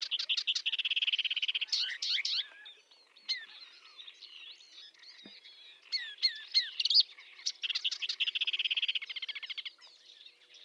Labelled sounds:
Paddyfield Warbler (Acrocephalus agricola)
- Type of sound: song
- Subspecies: agricola
- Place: Buerjin, Altay Prefecture, Xinjiang, China
- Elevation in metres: 480
- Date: 2003-06-17 08:00
- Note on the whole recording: Phragmites reeds. Normalised, 8dB NR, 12dB HP 800Hz. Possibly same as XC754326